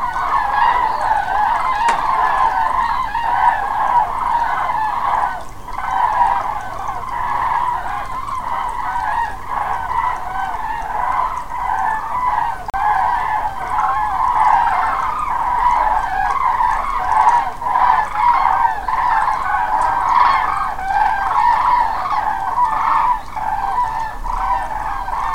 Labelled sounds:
Common Crane (Grus grus)